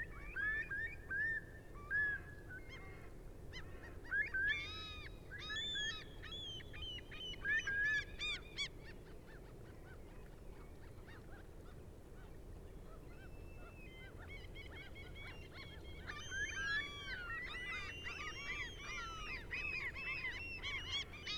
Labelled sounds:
Eurasian Curlew (Numenius arquata)